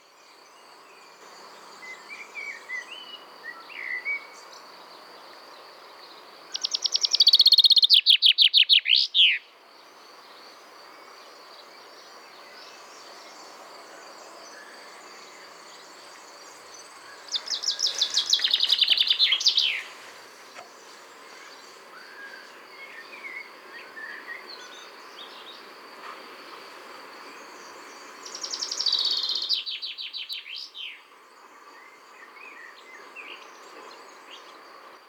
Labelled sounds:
Common Chaffinch (Fringilla coelebs)
- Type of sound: song